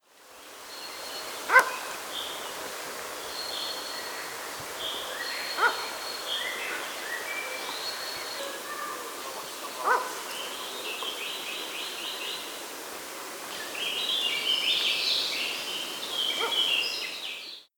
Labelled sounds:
Ural Owl (Strix uralensis)
- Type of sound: call
- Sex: female
- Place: Alpi Giulie, Friuli-Venezia Giulia, Italy
- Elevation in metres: 1100
- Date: 2012-05-05 05:30